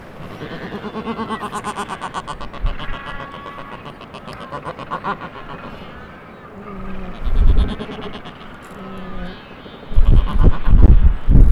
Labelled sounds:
Black-browed Albatross (Thalassarche melanophris)
- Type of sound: alarm call, call
- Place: Sourcil Noir, France
- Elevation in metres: 60
- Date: 2022-12-12 10:00